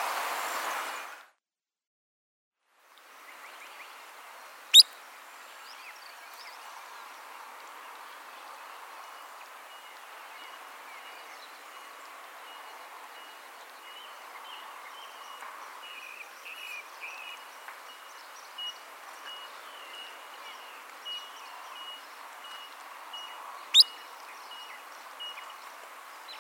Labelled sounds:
New Zealand Plover (Charadrius obscurus)